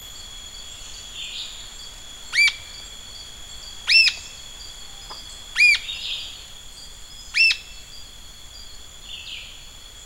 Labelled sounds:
Rufous-tailed Jacamar (Galbula ruficauda)
- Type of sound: call
- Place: Crasto forest, Sergipe, Brazil
- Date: 2004-02-02 17:00
- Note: ID certainty 100%. (Archiv. tape 305 side B track 38 seq. B)